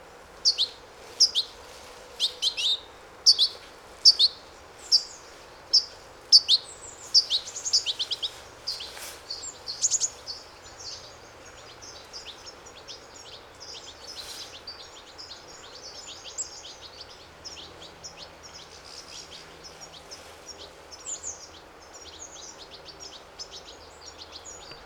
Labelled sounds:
European Goldfinch (Carduelis carduelis)
- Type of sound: call, flight call
- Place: Alter Flugplatz in Frankfurt-Bonames (near Frankfurt am Main), Darmstadt, Hessen, Germany
- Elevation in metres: 100
- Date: 2020-08-30 11:00